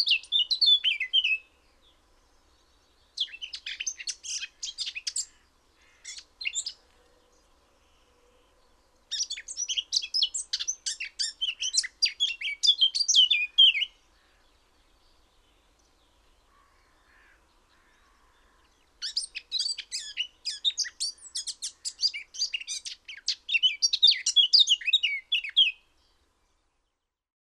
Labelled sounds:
Eurasian Blackcap (Sylvia atricapilla)
- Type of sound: song